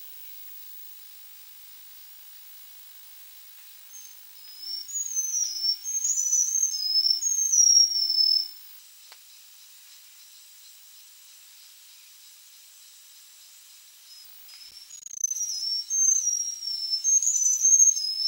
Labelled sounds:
Rufous-browed Flycatcher (Anthipes solitaris)
- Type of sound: song